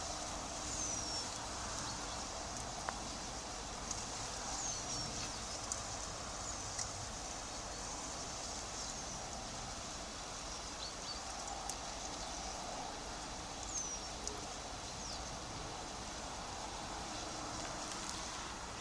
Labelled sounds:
Eurasian Penduline Tit (Remiz pendulinus)
- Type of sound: call
- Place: Wagbachniederung, Germany
- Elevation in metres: 100
- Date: 2023-12-03 10:33